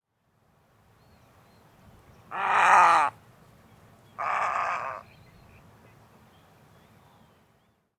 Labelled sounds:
Little Egret (Egretta garzetta)
- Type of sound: call, flight call
- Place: Tagus Estuary Nature Reserve (near Samora Correia), Benavente, Santarém, Portugal
- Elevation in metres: 0
- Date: 2021-08-01 07:00